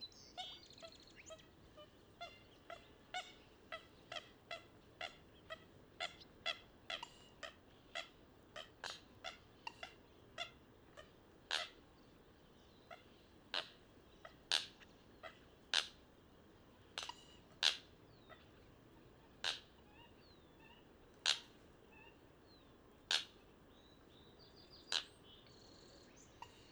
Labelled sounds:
American Coot (Fulica americana)
- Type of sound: call